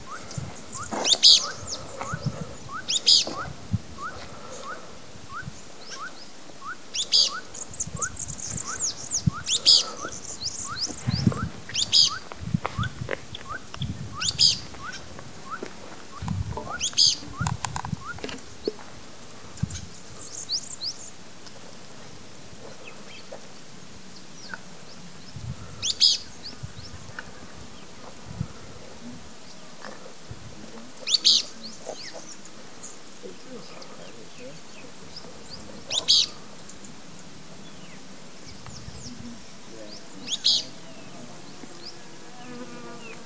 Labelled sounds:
Pale-breasted Spinetail (Synallaxis albescens)
- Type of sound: song
- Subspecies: albescens
- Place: Botumirim, Minas Gerais, Brazil
- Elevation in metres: 950
- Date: 2018-08-10 08:45
- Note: In campos rupestres